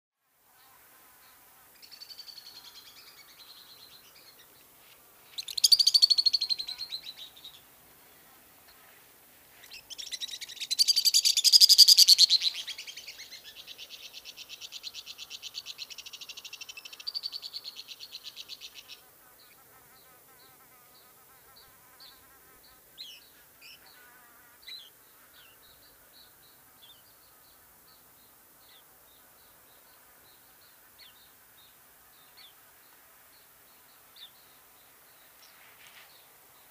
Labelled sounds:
White-throated Swift (Aeronautes saxatalis)
- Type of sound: begging call, flight call
- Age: adult, nestling
- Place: Kwaamii Point, near Mt. Laguna, San Diego County, California, United States
- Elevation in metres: 1700
- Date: 2020-06-10 10:25
- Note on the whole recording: up to four in flight around nesting cliff, unseen (presumed) nestling(s) heard from hidden nesting site in cliff also (at location swifts fly into the cliff)